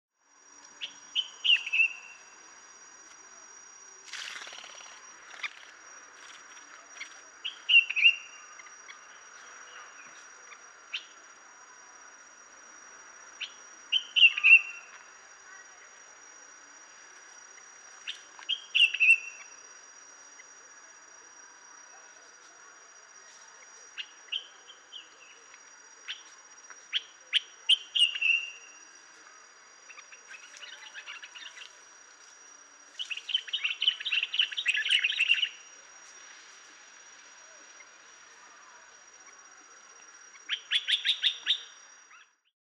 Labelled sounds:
Common Bulbul (Pycnonotus barbatus)
- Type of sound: song
- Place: Negash lodge, Ethiopia
- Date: 2015-12-20 16:00